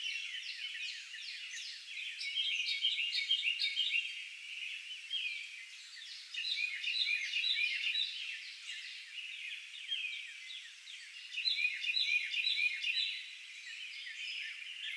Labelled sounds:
Carolina Wren (Thryothorus ludovicianus)
- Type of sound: song